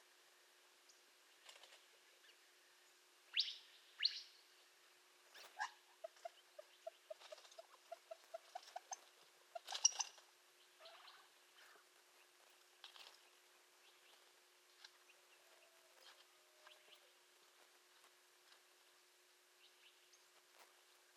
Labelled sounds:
Curve-billed Thrasher (Toxostoma curvirostre)
- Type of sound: dawn calling